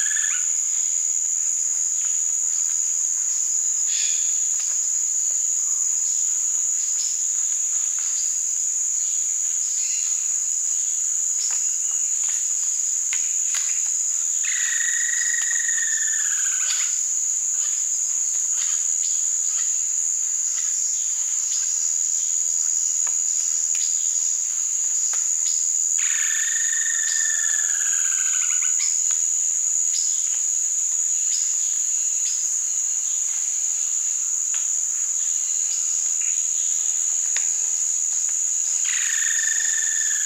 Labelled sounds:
Zimmer's Woodcreeper (Dendroplex kienerii)
- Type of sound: song